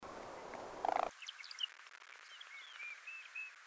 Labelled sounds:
Masked Lark (Spizocorys personata)
- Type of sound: song, song flight
- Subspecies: yavelloensis
- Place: Marsabit County, Kenya
- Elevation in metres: 500
- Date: 2018-11-17 07:59